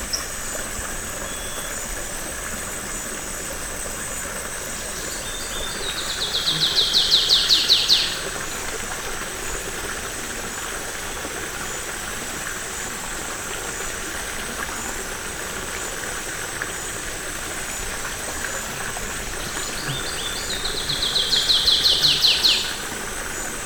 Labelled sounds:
Buff-rumped Warbler (Myiothlypis fulvicauda)